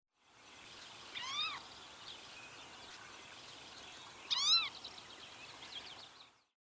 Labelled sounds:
Green-tailed Towhee (Pipilo chlorurus)
- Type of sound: call
- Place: Grand Teton National Park, Moose Wilson Rd, Teton County, Wyoming, United States
- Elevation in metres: 2000
- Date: 2015-06-01 07:07